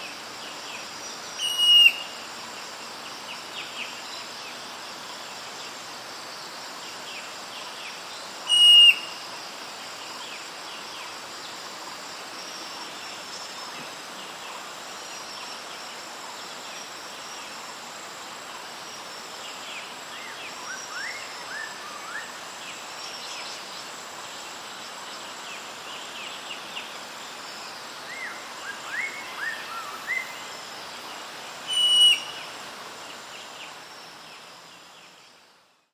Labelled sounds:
Silver-breasted Broadbill (Serilophus lunatus)
- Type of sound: call